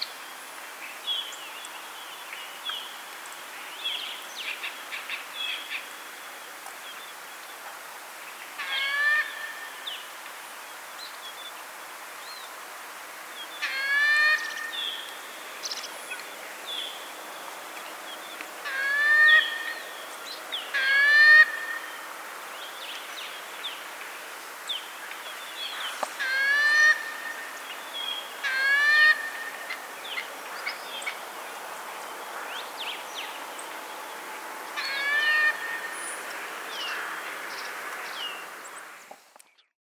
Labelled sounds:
Hooded Mountain Toucan (Andigena cucullata)
- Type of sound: call